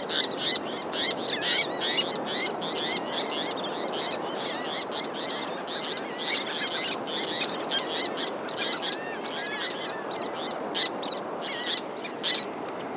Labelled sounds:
Least Tern (Sternula antillarum)
- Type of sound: call